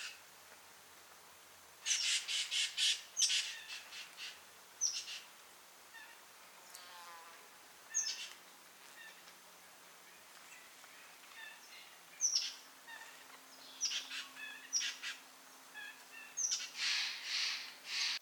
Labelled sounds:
Oak Titmouse (Baeolophus inornatus)
- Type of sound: call